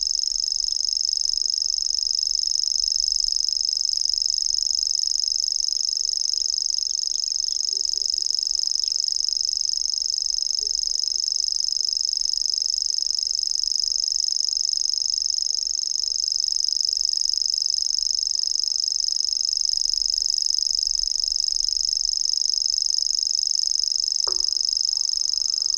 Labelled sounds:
Common Grasshopper Warbler (Locustella naevia)
- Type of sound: song